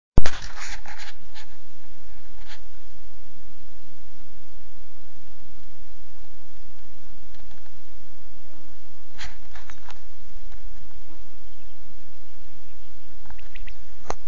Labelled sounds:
Common Quail (Coturnix coturnix)
- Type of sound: song
- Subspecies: coturnix
- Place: Toky, Pidvolochys'kyi district, Ternopil's'ka oblast, Ukraine
- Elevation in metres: 20
- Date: 2013-07-14 20:46